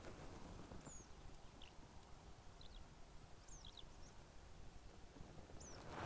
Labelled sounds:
Red-throated Pipit (Anthus cervinus)
- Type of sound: flight call
- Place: Goniądz, Podlaskie Voivodeship, Poland
- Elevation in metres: 140
- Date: 2022-10-02 09:00